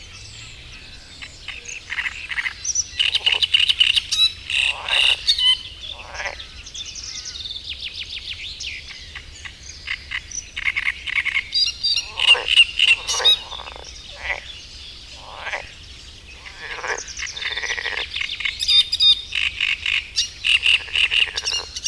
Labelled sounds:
Marsh Frog (Pelophylax ridibundus)
- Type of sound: advertisement call